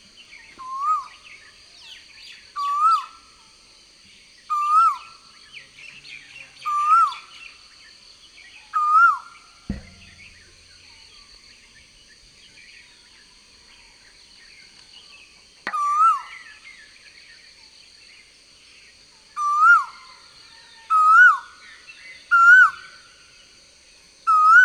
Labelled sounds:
Asian Koel (Eudynamys scolopaceus)
- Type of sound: song